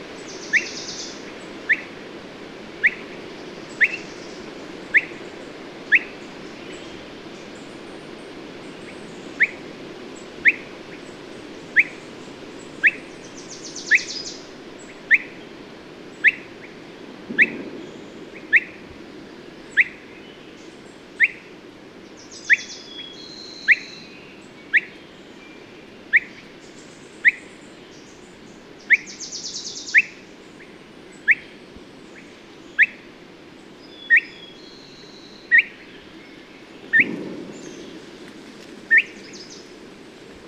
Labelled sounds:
Swainson's Thrush (Catharus ustulatus)